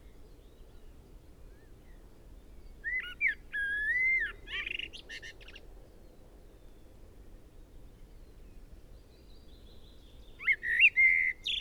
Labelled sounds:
Common Blackbird (Turdus merula)
- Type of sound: song
- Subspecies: merula
- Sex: male
- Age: adult
- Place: Ryedale District (near West Lutton), North Yorkshire, England, United Kingdom
- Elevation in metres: 100
- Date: 2022-04-21 06:59